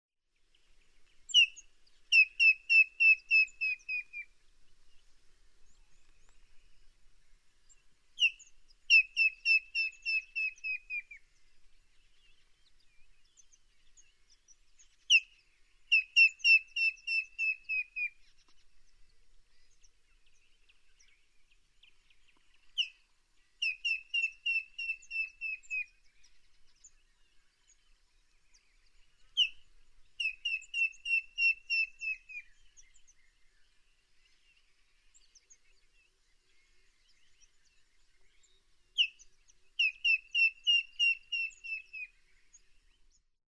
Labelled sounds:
Blue-breasted Kingfisher (Halcyon malimbica)